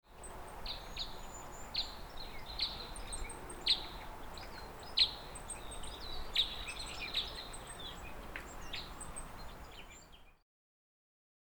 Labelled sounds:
Red Crossbill (Loxia curvirostra)
- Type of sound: flight call
- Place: Gmina Lipowiec Kościelny, mławski, mazowieckie, Poland
- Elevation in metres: 170
- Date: 2014-02-14 11:00